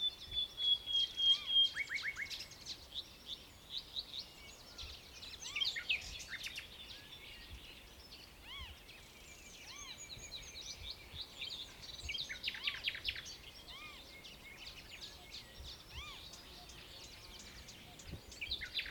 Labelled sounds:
Common Nightingale (Luscinia megarhynchos)
- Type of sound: song